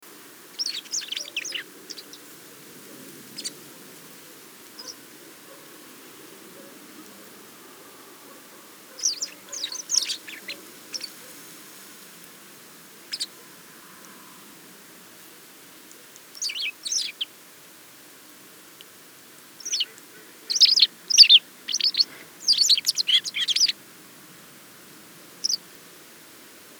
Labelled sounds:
White Wagtail (Motacilla alba)
- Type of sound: call, flight call, subsong
- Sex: male
- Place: Gmina Karczew (near Brzezinka), Otwock County, Masovian Voivodeship, Poland
- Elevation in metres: 80
- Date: 2013-10-19 15:47
- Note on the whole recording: Autumn subsong, hot weather 18stC, bird singing while feeding on caterpillars on the sandy island in Vistula River bed. In the flight on 3:20.000 Especially interesting in e.g. : 1:46.290 ; 2:54.665